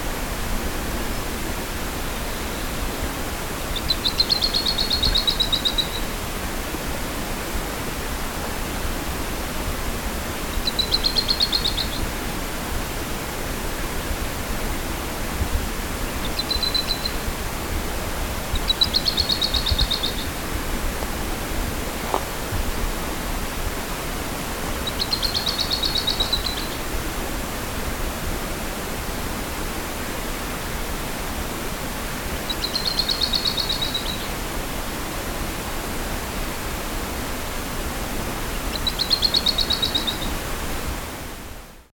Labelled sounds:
Scale-throated Earthcreeper (Upucerthia dumetaria)
- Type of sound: song